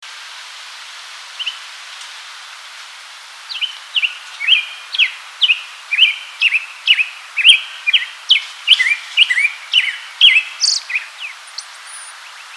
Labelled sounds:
Black-headed Grosbeak (Pheucticus melanocephalus)
- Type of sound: song, subsong
- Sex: male
- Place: 2310 North Wygant Street, North Portland, Multnomah County, Oregon, United States
- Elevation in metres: 60
- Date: 2019-06-05 14:43